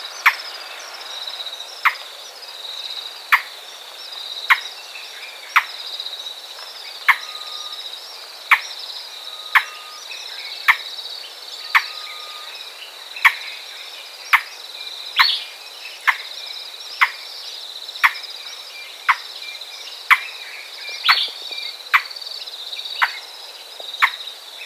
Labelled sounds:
Eastern Nicator (Nicator gularis)
- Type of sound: call
- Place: Satara Camp, Kruger National Park (near Kruger Park), Ehlanzeni, Mpumalanga, South Africa
- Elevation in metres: 260
- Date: 2022-05-18 06:00
- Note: In thicket within Satara camp, Kruger National Park, flicks tail backwards while making the call